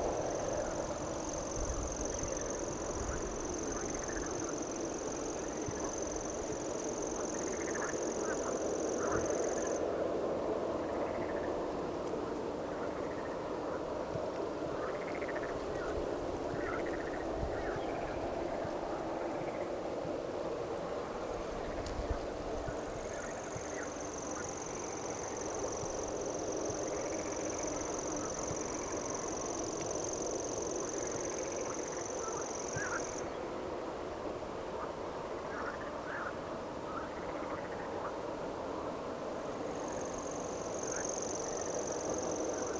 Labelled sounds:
Common Grasshopper Warbler (Locustella naevia)
- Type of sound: song